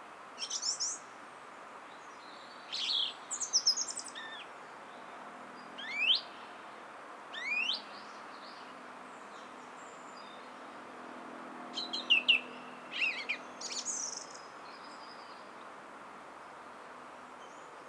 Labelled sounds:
Song Thrush (Turdus philomelos)
- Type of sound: song